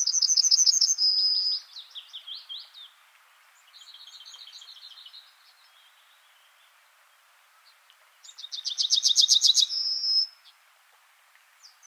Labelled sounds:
Yellowhammer (Emberiza citrinella)
- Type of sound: song